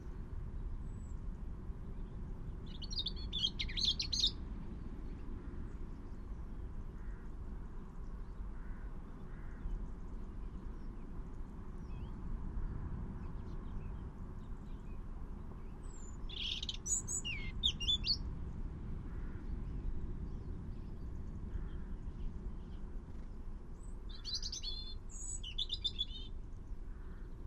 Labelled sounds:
European Robin (Erithacus rubecula)
- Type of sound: song
- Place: Ballymoney, Wexford, County Wexford, Ireland
- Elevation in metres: 40
- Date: 2022-11-29 08:30